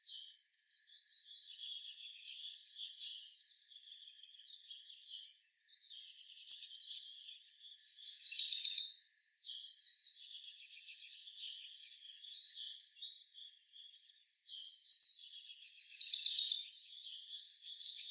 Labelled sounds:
Black Redstart (Phoenicurus ochruros)
- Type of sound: song